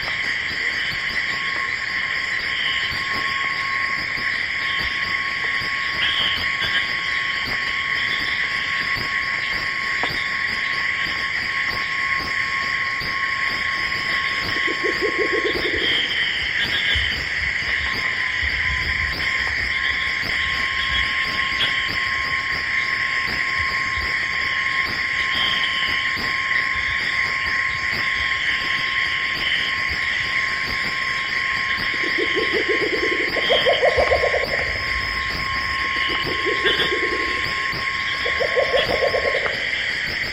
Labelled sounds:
Band-bellied Owl (Pulsatrix melanota)
- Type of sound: song